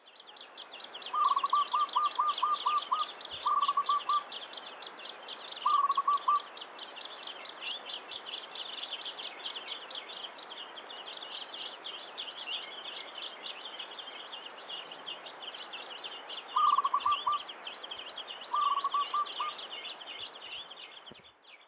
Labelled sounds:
Zebra Dove (Geopelia striata)
- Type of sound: song
- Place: Nong Khamsen wetland, Vientiane Prefecture, Laos
- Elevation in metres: 170
- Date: 2020-07-05 08:30
- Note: Singing from near top of small tree in wetland; other birds responding in distance (not audible here)